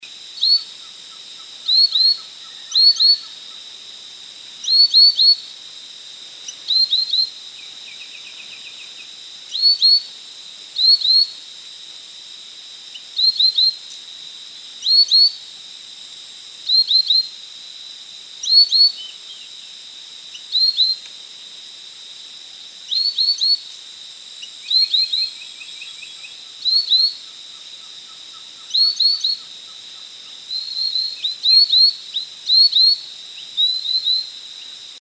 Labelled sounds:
Plumbeous Euphonia (Euphonia plumbea)
- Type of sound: call
- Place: Bocatoma trail, Mitú, Colombia
- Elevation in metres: 190
- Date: 2014-02-22